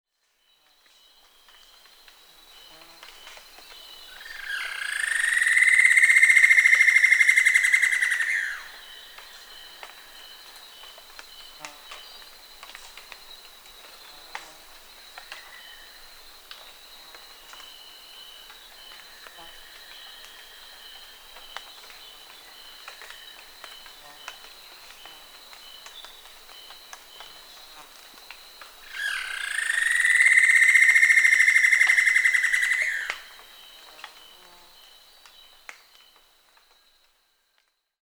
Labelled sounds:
Cinnamon-throated Woodcreeper (Dendrexetastes rufigula)
- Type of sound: canto
- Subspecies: devillei
- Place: Linha C-30, Brazil
- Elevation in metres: 100
- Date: 2018-07-07 07:10